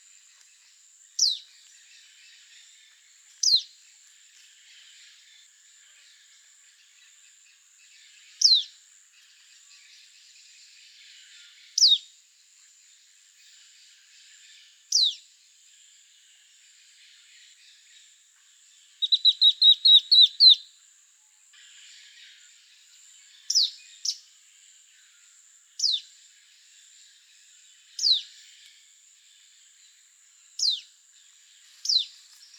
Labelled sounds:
Black-throated Antbird (Myrmophylax atrothorax)